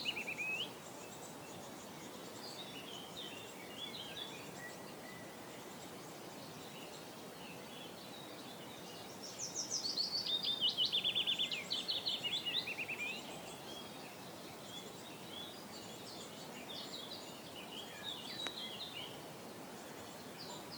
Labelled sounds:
Willow Warbler (Phylloscopus trochilus)
- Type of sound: song